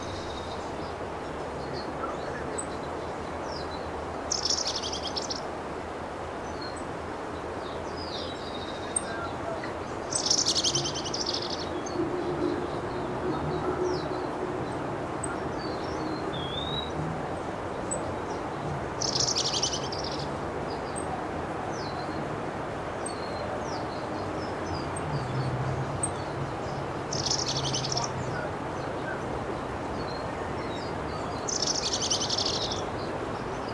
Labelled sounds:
Black Flowerpiercer (Diglossa humeralis)
- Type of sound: song
- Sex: male
- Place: Bogotá, Bogotá, Colombia
- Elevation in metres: 2500
- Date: 2016-03-31 09:00